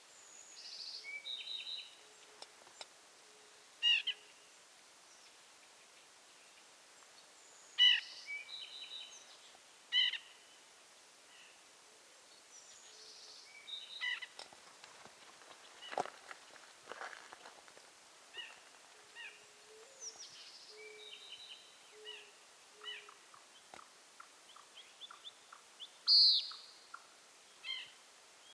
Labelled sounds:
White-breasted Nuthatch (Sitta carolinensis)
- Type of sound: call